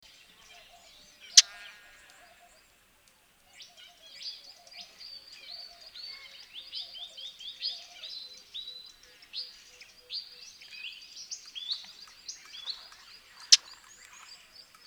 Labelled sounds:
Little Weaver (Ploceus luteolus)
- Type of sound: call
- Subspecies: luteolus
- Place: Gambela, Dembidolo Road, Ethiopia
- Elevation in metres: 550
- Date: 2014-12-15 09:00
- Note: calls from a non-breeding plumaged male bird perched high in roadside scrub in dry forest